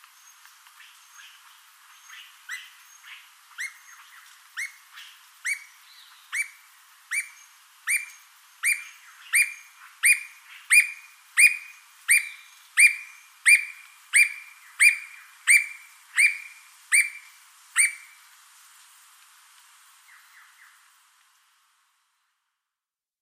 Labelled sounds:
Squirrel Cuckoo (Piaya cayana)
- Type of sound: song
- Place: Reserva Ecológica de Guapi Açu (REGUA), RJ, Brazil
- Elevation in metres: 30
- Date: 2015-08-27 10:30